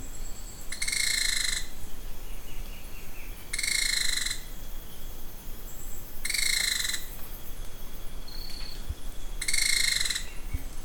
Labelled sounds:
Helmeted Pygmy Tyrant (Lophotriccus galeatus)
- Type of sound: call, song
- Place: Vitória do Xingu, Pará, Brazil
- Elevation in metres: 130
- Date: 2021-11-06 09:00